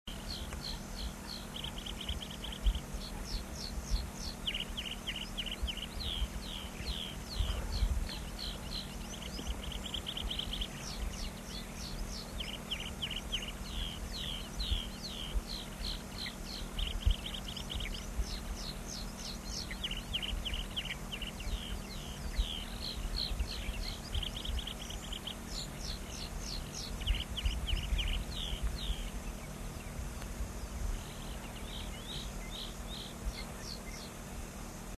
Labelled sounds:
Alpine Pipit (Anthus gutturalis)
- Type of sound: song
- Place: Lake Habbema, Snow Mountains, Papua, Indonesia
- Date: 2002-06-15 09:00